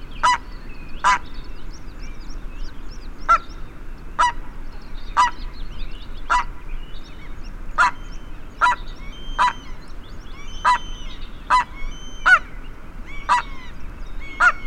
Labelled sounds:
Greylag Goose (Anser anser)